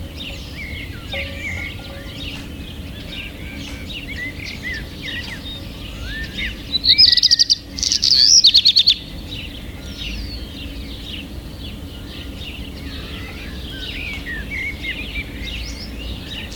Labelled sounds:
Common Redstart (Phoenicurus phoenicurus)